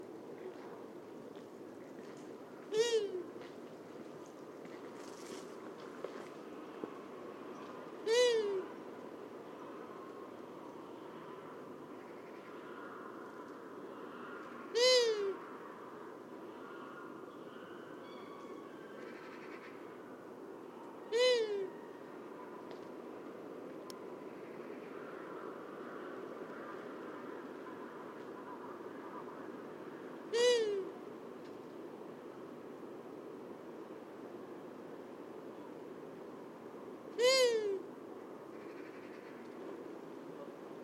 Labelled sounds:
Long-eared Owl (Asio otus)
- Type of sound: call
- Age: adult
- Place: Wageningen, Wageningen, Gelderland, Netherlands
- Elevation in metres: 10
- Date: 2020-03-29 21:00
- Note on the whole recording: Recording filtered at 300 Hz. Probably a female (higher pitch) in nest (old Magpie nest); Recording extracted from a longer recording where the male and the female performed courtship flights with noisy wing clapping or called from perches. This female is probably not the same as that in XC534616